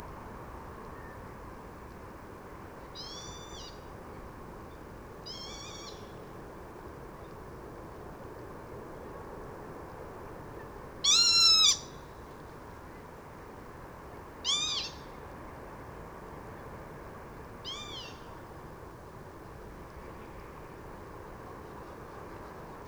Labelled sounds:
Northern Lapwing (Vanellus vanellus)
- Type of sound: call
- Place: Tacumshin Lake (East End), County Wexford, Ireland
- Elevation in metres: 0
- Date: 2024-02-23 21:00